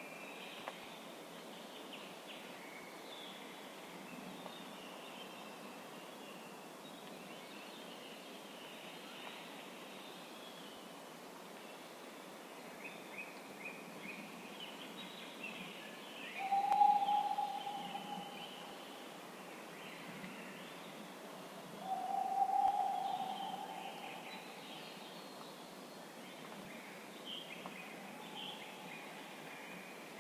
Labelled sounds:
Tawny Owl (Strix aluco)
- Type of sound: song